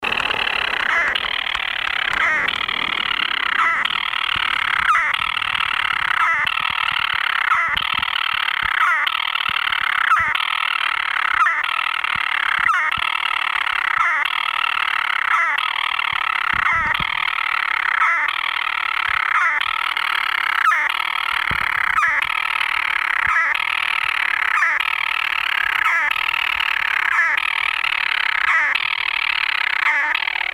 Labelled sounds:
European Storm Petrel (Hydrobates pelagicus)
- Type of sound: song
- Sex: male
- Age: adult
- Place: Westman Islands, Iceland
- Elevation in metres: 10
- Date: 2017-07-01 03:45
- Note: From crevice